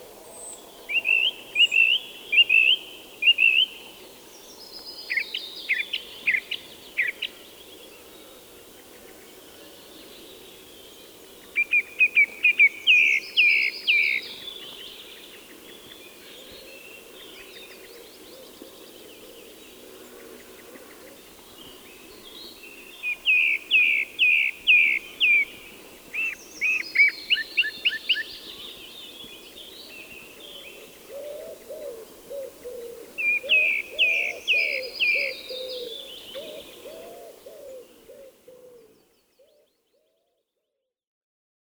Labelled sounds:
Song Thrush (Turdus philomelos)
- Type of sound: song